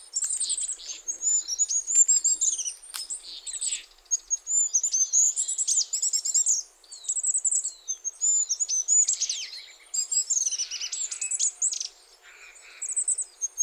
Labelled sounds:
Goldcrest (Regulus regulus)